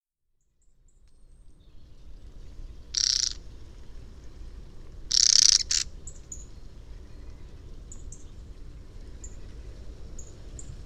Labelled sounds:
Mistle Thrush (Turdus viscivorus)
- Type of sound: call, flight call
- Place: Ireland (near Buttevant), Cork, County Cork, Ireland
- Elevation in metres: 90
- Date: 2021-01-19 16:30